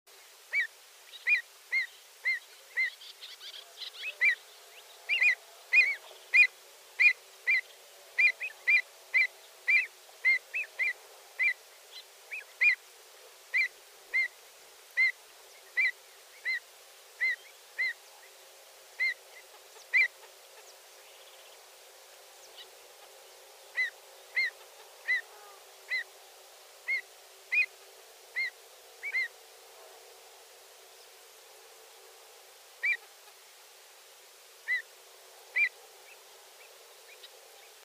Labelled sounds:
Pied Avocet (Recurvirostra avosetta)
- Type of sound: call
- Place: salinas de bonanza, sanlúcar de barrameda, cádiz, andalucía, Spain
- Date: 2016-06-18
- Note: Grabada en pequeña colonia de cría